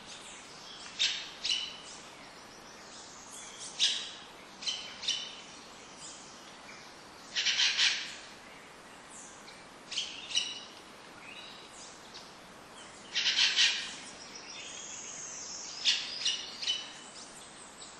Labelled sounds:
Scaly-headed Parrot (Pionus maximiliani)